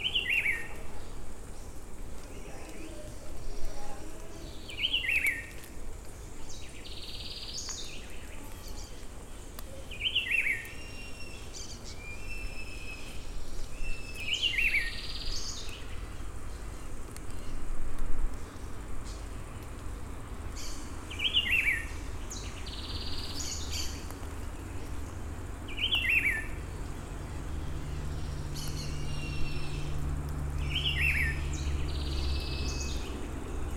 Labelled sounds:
Rufous-browed Peppershrike (Cyclarhis gujanensis)
- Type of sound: song